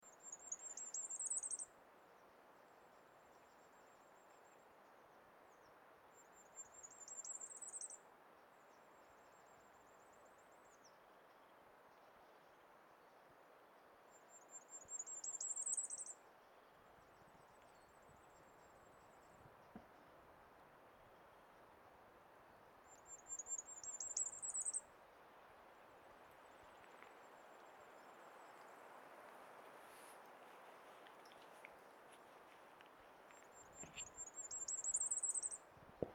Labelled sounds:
Common Firecrest (Regulus ignicapilla)
- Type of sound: song
- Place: Sierra de Béjar (near Candelario), Salamanca, Castilla y León, Spain
- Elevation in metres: 1240
- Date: 2022-02-03 12:30